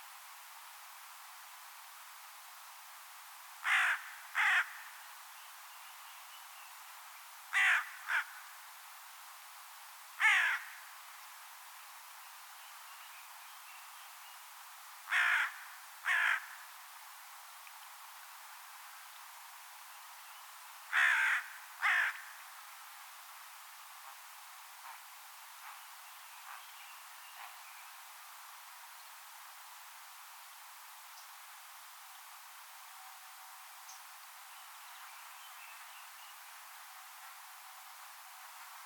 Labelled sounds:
Carrion Crow (Corvus corone)
- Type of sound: call